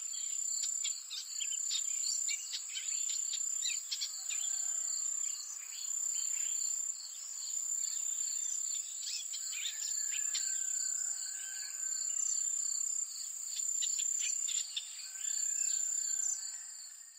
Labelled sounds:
Western Olivaceous Warbler (Iduna opaca)
- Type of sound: song
- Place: Station de recherche de SOTUBA, Bamako, Mali
- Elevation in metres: 320
- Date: 2015-10-03 09:00
- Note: Three short song phrases by a migrant in a hedge, on edge of a field